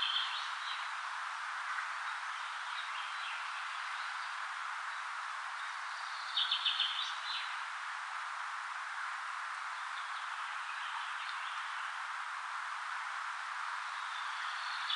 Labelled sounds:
Common Chaffinch (Fringilla coelebs)
- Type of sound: song